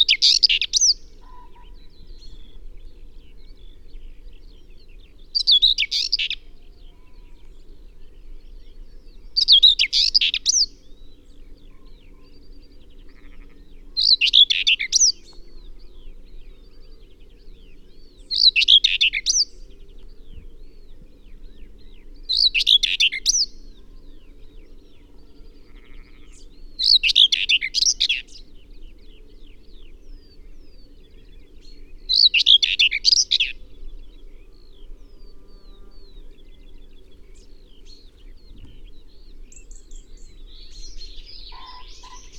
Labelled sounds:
Common Whitethroat (Curruca communis)
- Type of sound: song